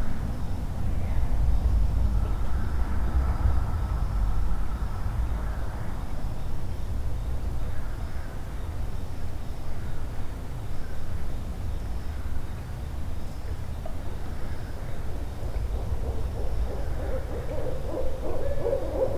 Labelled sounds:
Barred Owl (Strix varia)